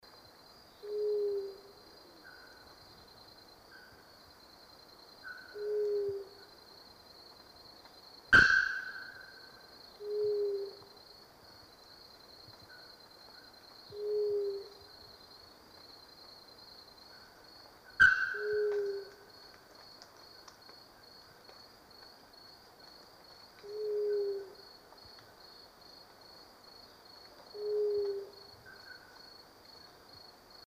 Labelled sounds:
Grey-fronted Dove (Leptotila rufaxilla)
- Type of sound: song
- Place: Jejui-mi, casa de Kim, RN Bosque Mbaracayú, Canindeyú, Paraguay
- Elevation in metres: 190
- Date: 1996-06-20 10:30
- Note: Mismo ejemplar de grabación en dúo (XC416016) y en solitario (XC416017) (ambas sin pb); en esta grabación sí se utiliza pb aunque canto aparentemente igual que XC416017; sotobosque del bosque alto; cielo cubierto, con llovizna muy fina